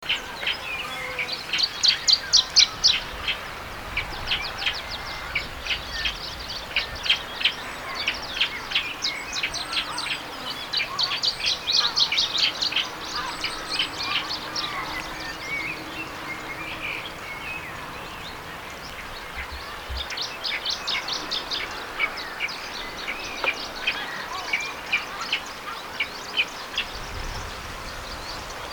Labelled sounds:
Barbary Partridge (Alectoris barbara)
- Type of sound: call
- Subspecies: koenigi
- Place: Embalse de Valle Molina, Tenerife, Canary Islands, Spain
- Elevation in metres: 400
- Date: 2010-03-10 12:40
- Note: Kutchuk-chuk call